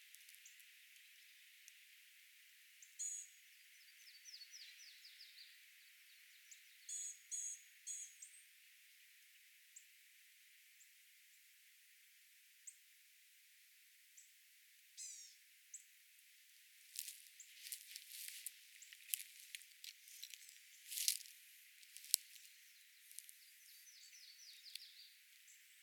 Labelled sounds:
Yellow-throated Warbler (Setophaga dominica)
- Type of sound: song